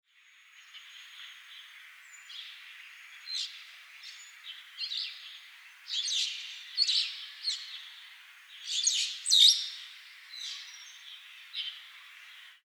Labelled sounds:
Red-billed Starling (Spodiopsar sericeus)
- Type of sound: call, flight call
- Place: Tianlin Community, Shanghai, China
- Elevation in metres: 10
- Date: 2021-04-14 07:30